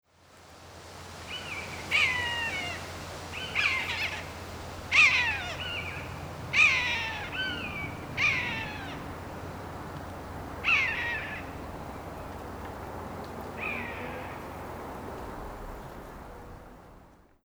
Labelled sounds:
Common Buzzard (Buteo buteo)
- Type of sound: flight call
- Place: Walheim, Baden-Württemberg, Germany
- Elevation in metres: 260
- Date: 2015-07-28